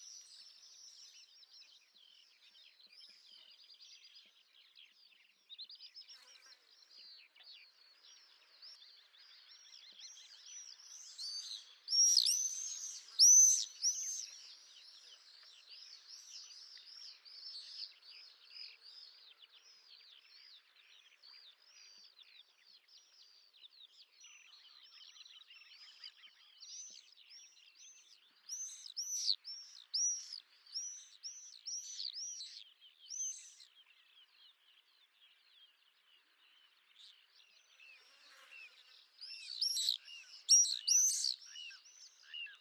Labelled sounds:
Common Swift (Apus apus)
- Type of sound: call